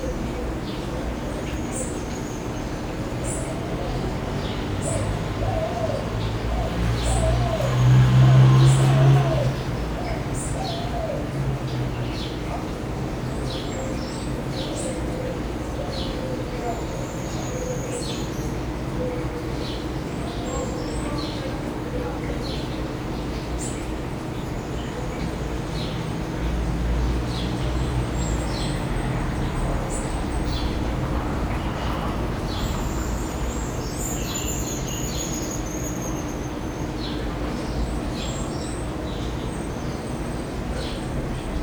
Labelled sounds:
Plain Pigeon (Patagioenas inornata)
- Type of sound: song
- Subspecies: inornata
- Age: adult
- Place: Playa Dorada, Puerto Plata, Dominican Republic
- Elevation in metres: 0
- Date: 2022-04-29 08:00
- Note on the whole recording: Several clips of the same bird. Heard again briefly the next day